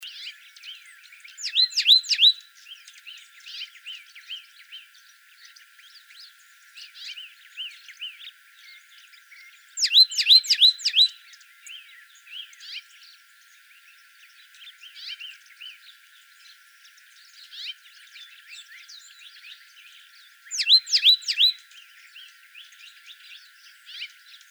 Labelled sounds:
Canyon Towhee (Melozone fusca)
- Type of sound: song
- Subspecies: mesoleuca
- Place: Portal, Arizona, United States
- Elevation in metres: 1400
- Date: 2010-03-11 09:23